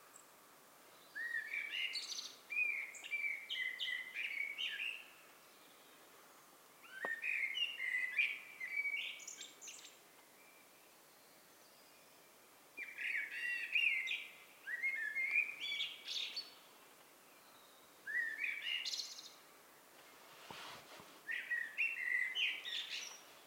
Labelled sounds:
Common Blackbird (Turdus merula)
- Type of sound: song